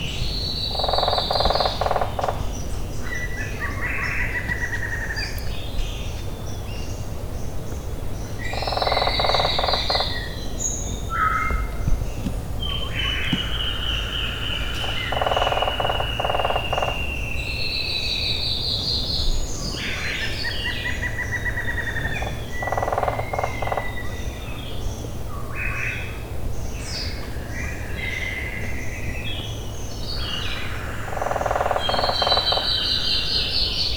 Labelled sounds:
Rufous-breasted Piculet (Picumnus rufiventris)
- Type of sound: drumming
- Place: Rio San Isidro, Santa Cruz, BO, Bolivia
- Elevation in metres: 250
- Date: 2006-07-30 08:15
- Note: track T901. Habitat: riverine Guadua bamboo. Perch height: 3m. Distance to observer: 10m. Id-ed by: Voice. Sex of main vocalizer: ?. Number vocalizing: 1